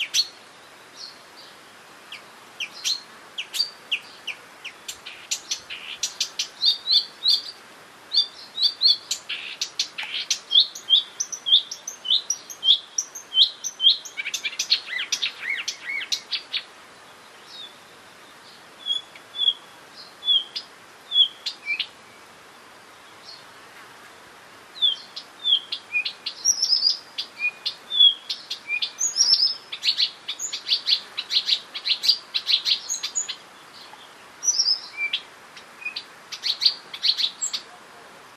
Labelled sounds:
Marsh Warbler (Acrocephalus palustris)
- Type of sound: song